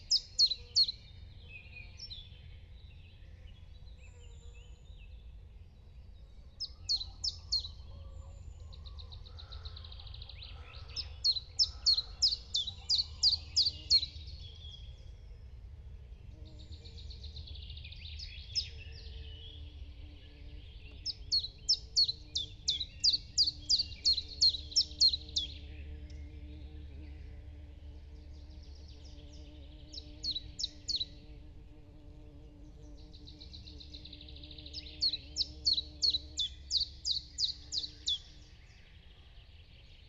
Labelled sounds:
Common Chiffchaff (Phylloscopus collybita)
- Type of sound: song